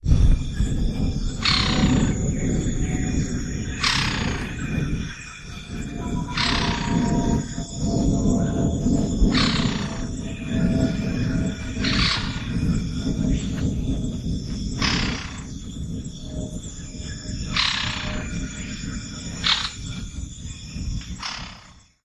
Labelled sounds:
Cinnamon-rumped Trogon (Harpactes orrhophaeus)
- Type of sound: call
- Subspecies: orrhophaeus
- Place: Johor, Panti Forest Reserve, Bunker Trail, Malaysia
- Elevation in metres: 50
- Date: 2012-09-09